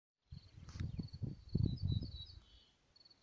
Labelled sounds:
Ortolan Bunting (Emberiza hortulana)
- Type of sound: song
- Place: Knjazevac (near Manjinac), Zaječarski okrug, Vidin, Serbia
- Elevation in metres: 900
- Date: 2018-05-15 18:30